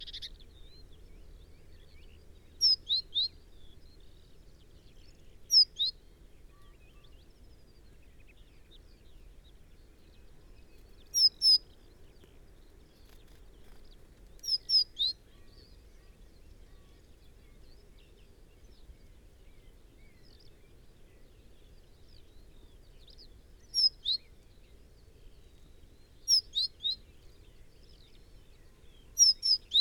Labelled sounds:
Great Tit (Parus major)
- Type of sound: song
- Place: Ryedale District (near Helperthorpe), North Yorkshire, England, United Kingdom
- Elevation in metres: 90
- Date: 2015-05-16 05:38